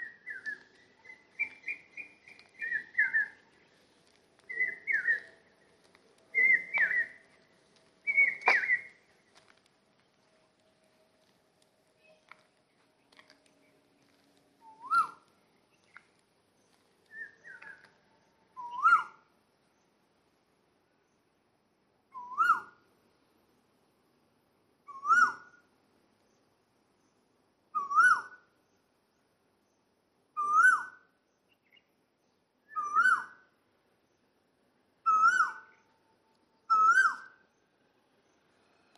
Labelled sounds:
Asian Koel (Eudynamys scolopaceus)